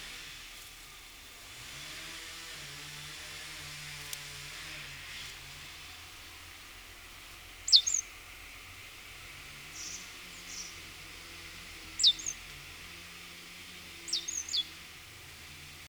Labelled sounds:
Great Tit (Parus major)